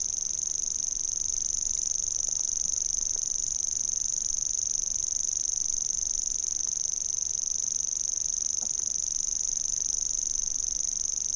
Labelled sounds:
Common Grasshopper Warbler (Locustella naevia)
- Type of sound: song
- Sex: male
- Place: Biebrza Marshes, Biebrza NP, Poland
- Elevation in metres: 100
- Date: 2017-05-11 21:30